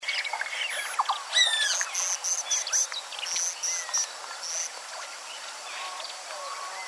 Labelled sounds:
Neotropical Palm Swift (Tachornis squamata)
- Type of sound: call
- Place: Sacha Lodge, Sucumbios, Ecuador
- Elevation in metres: 250
- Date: 2010-01-22 06:40
- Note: Natural vocalizations from a pair chasing over cocha